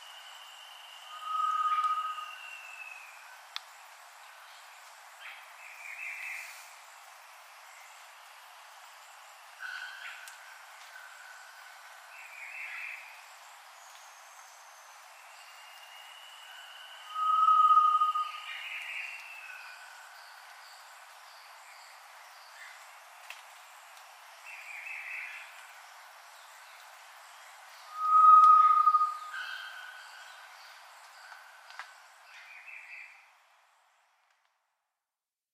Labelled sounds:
Solitary Tinamou (Tinamus solitarius)
- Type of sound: call
- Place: Red Trail, Reserva Ecologica Guapiaçu, RJ, Brazil
- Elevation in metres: 900
- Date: 2015-10-26 09:30